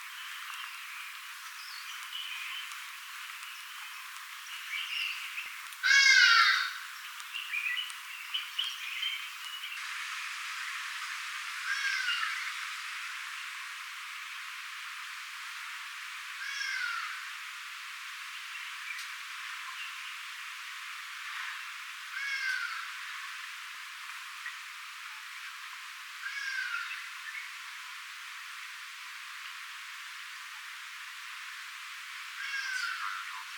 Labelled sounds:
Hadada Ibis (Bostrychia hagedash)
- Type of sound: call